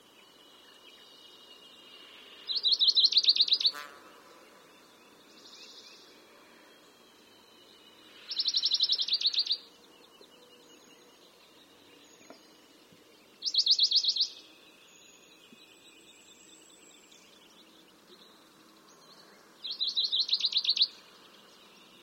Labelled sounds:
Western Bonelli's Warbler (Phylloscopus bonelli)
- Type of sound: song